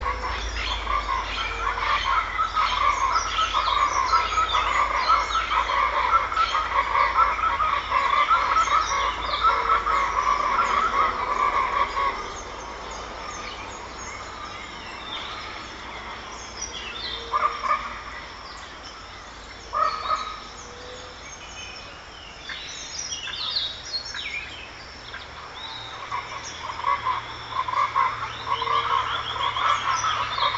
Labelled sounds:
Rufous-vented Chachalaca (Ortalis ruficauda)
- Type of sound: song
- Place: La Soledad Tunnel, 20 km NW Barinitas, Barinas, Venezuela
- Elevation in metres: 1700
- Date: 2011-03-02